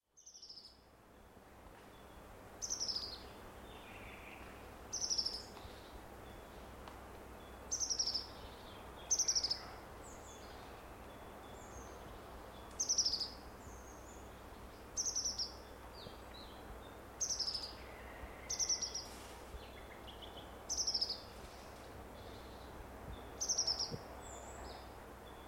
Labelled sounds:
Azure Tit (Cyanistes cyanus)
- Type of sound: call
- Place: Ashen grove, Almaty province, Kazakhstan
- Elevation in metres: 700
- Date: 2017-06-29 06:00
- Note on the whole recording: One adult seen, calling from overhead trees. Feeding quite high in canopy and then pausing to preen. Two cuts included, taken a short time apart of the same individual